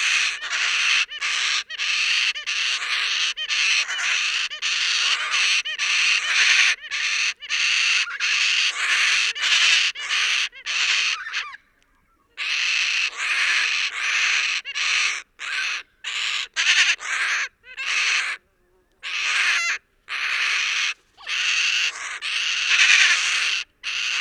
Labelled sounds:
Major Mitchell's Cockatoo (Lophochroa leadbeateri)
- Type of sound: call
- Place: Bourke - Hungerford Road, New South Wales, Australia
- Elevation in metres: 110
- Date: 2016-01-08 20:15
- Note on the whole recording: calls from the same group as in XC328201